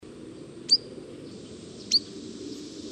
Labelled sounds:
Forest Wagtail (Dendronanthus indicus)
- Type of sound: flight call
- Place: Beijing, Beijing, China
- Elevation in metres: 60
- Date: 2015-07-24 12:30